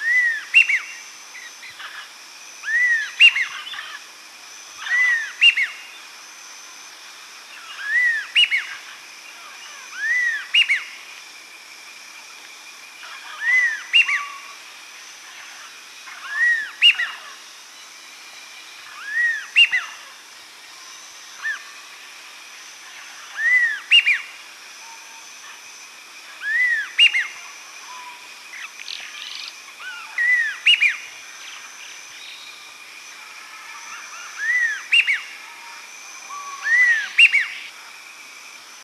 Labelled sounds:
White-rumped Sirystes (Sirystes albocinereus)